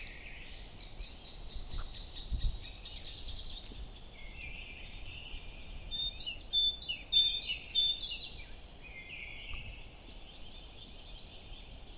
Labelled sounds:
Great Tit (Parus major)
- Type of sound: song